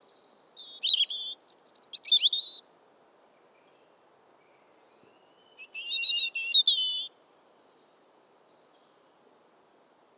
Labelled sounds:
European Robin (Erithacus rubecula)
- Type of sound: song
- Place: Harwood Forest, Northumberland, England, United Kingdom
- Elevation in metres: 280
- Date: 1995-03-12 08:30